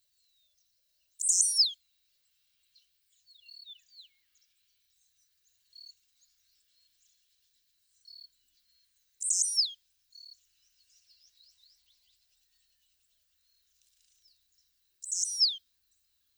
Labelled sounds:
Blue-black Grassquit (Volatinia jacarina)
- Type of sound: song
- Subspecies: splendens
- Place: Santo Tomás Mazaltepec, San Andrés Zautla, Oaxaca, Mexico
- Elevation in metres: 1700
- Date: 2023-06-27 07:22